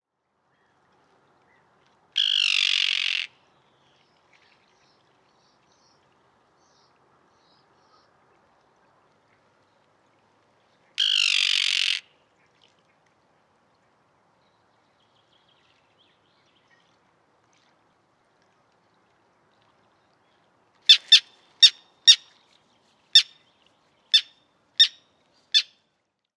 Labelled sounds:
Common Tern (Sterna hirundo)
- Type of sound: alarm call, call
- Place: Bådahällan, Umeå Municipality, Västerbotten County, Sweden
- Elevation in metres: 0
- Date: 2023-05-23 07:00